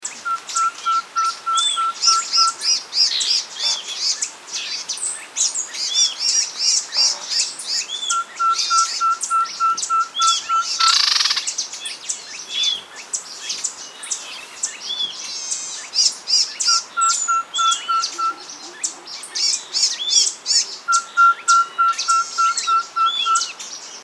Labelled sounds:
Central American Pygmy Owl (Glaucidium griseiceps)
- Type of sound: song
- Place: Caño Negro Wildlife Refuge (riparian forest), Alajuela, Costa Rica
- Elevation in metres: 40
- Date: 2019-02-04